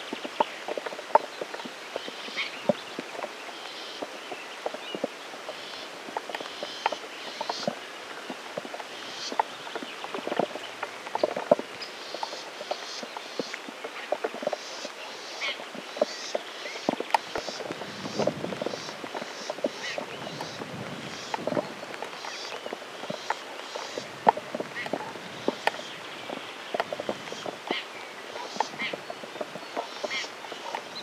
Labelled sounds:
Red-backed Shrike (Lanius collurio)
- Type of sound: call